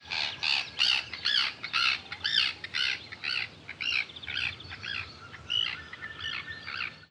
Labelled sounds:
Common Tern (Sterna hirundo)
- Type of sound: call, advertising call
- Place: Norum, Robertsfors Ö, Robertsfors Municipality, Västerbottens län, Sweden
- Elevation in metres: 0
- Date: 2022-06-26 06:00